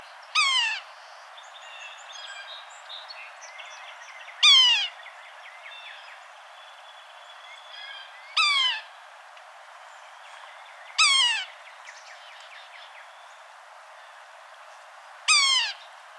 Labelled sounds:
Yellow-bellied Sapsucker (Sphyrapicus varius)
- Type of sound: call
- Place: Kettle Moraine State Park, South Unit, Waukesha Co., Wisconsin, United States
- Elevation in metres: 270
- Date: 2010-04-04